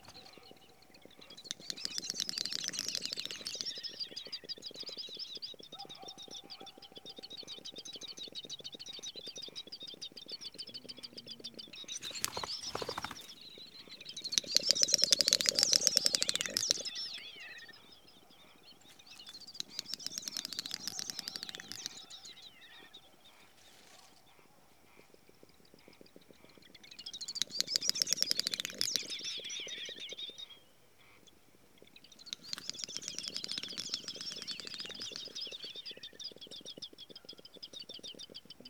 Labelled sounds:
Great Snipe (Gallinago media)
- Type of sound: flight call, song
- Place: Biebrza Marshes, Poland
- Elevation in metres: 110
- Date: 2014-06-10 21:30
- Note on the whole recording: lekking, 8-10 males, location is not exact